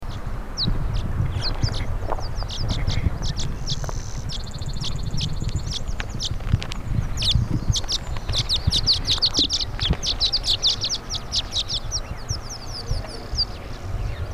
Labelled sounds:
Violet-green Swallow (Tachycineta thalassina)
- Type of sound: flight call
- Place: Fontenelle, Lincoln, Wyoming, United States
- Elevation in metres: 2000
- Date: 2013-05-15 10:30